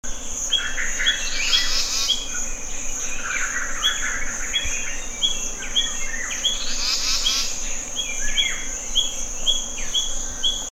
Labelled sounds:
Blue-mantled Crested Flycatcher (Trochocercus cyanomelas)
- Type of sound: call
- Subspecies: megalolophus
- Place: Mokwazi Forest, nr Chibaka, Nkhata Bay, Northern Region, Malawi
- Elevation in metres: 600
- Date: 2015-12-03 06:18